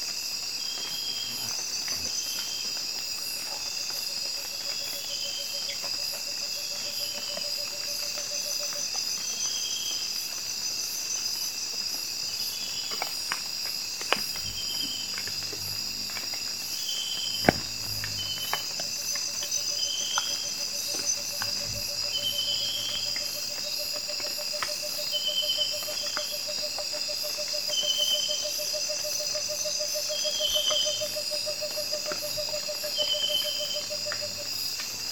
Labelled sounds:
Tawny-bellied Screech Owl (Megascops watsonii)
- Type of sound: song